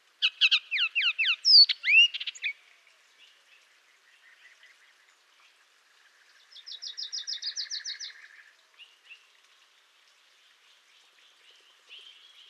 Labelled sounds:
Bullock's Oriole (Icterus bullockii)
- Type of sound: song